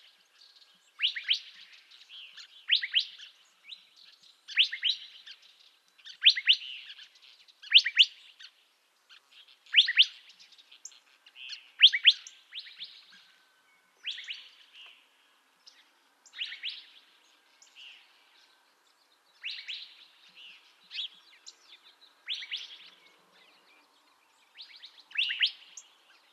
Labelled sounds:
Curve-billed Thrasher (Toxostoma curvirostre)
- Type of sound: call